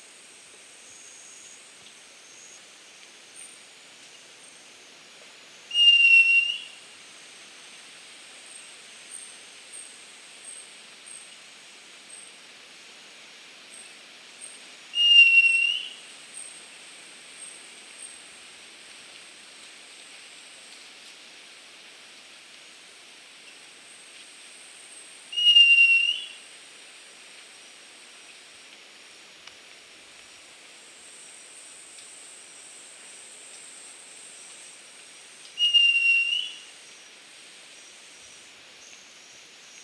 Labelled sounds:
Brown-winged Schiffornis (Schiffornis turdina)
- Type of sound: begging call